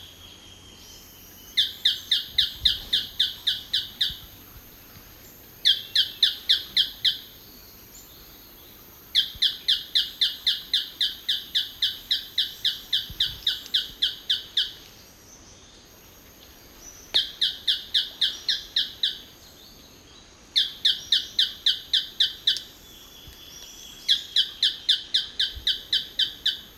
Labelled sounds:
Western Woodhaunter (Automolus virgatus)
- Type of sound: song